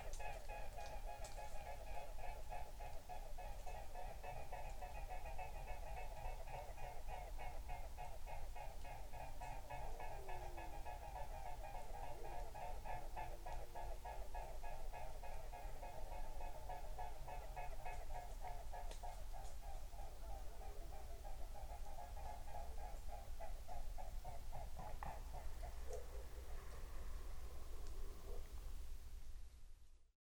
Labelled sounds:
Mute Swan (Cygnus olor)
- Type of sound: flight call